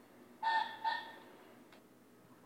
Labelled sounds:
Common Pheasant (Phasianus colchicus)
- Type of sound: call
- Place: Waimangu, Rotorua District, Bay Of Plenty, New Zealand
- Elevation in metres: 460
- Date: 2018-11-19 10:00